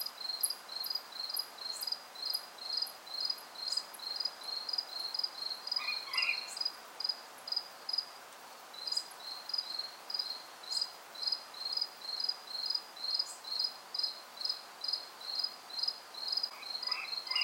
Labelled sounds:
Tawny Owl (Strix aluco)
- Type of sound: call